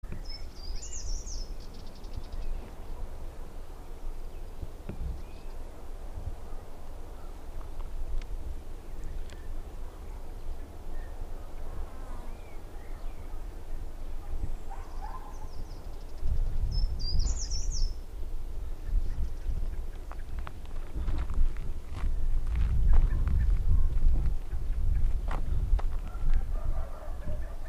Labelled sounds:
Short-toed Treecreeper (Certhia brachydactyla)
- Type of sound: song
- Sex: male
- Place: lora del río, sevilla, andalucía, Spain
- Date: 2014-03-15